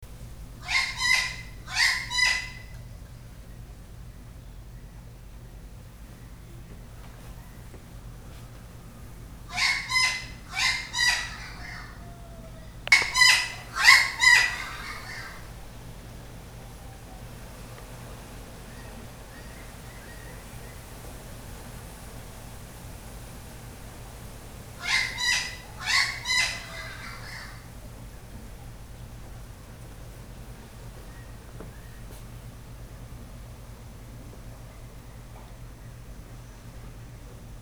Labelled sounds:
Cuban Crow (Corvus nasicus)
- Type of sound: call
- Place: Finca La Belen, Camaguey, Cuba
- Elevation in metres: 120
- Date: 2014-11-30 07:00
- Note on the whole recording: Open woodland